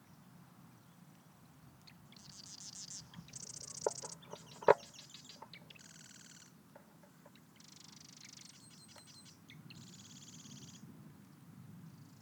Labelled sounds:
Marsh Wren (Cistothorus palustris)
- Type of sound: song